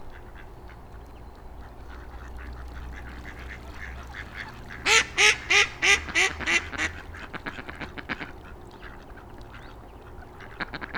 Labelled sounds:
Mallard (Anas platyrhynchos)
- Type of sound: call
- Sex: female, male
- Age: adult
- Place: Gemeinde Meiningen (near Meiningen), Feldkirch District, Vorarlberg, Austria
- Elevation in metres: 420
- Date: 2021-10-14 10:00